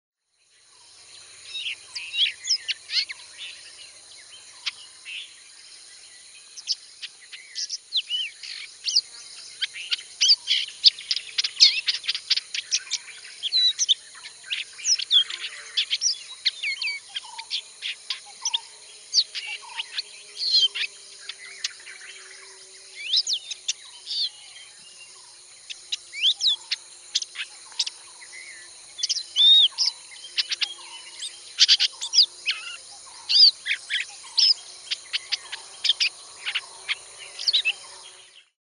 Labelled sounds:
Blyth's Reed Warbler (Acrocephalus dumetorum)
- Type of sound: subsong
- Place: Udawalawa area, Sri Lanka
- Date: 2016-03-29 7:00